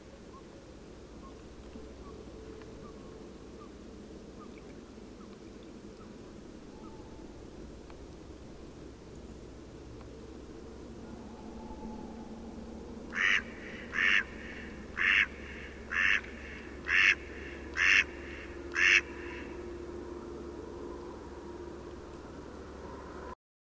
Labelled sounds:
Mallard (Anas platyrhynchos)
- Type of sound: call